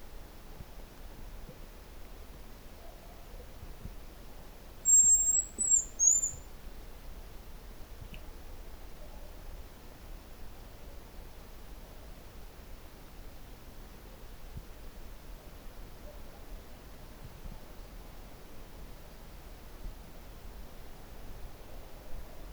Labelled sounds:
Hazel Grouse (Tetrastes bonasia)
- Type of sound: song
- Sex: male
- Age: adult
- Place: Visteby, Uppsala, Uppsala County, Sweden
- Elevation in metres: 50
- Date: 2023-02-26 09:30